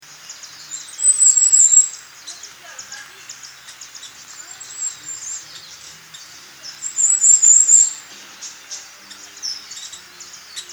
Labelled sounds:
Yellow-breasted Warbler (Phylloscopus montis)
- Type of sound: song
- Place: Malaysia